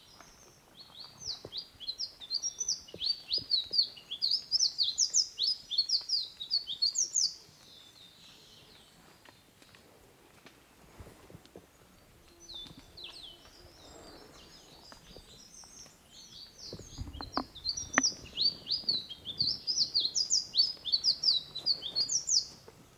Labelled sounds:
Golden-fronted Whitestart (Myioborus ornatus)
- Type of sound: song
- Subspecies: ornatus
- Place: Cundinamarca, Guasca, Reserva Forestal Río Blanco, Finca Carpatos, Palacio, Colombia
- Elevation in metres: 3000
- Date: 2016-08-20 08:30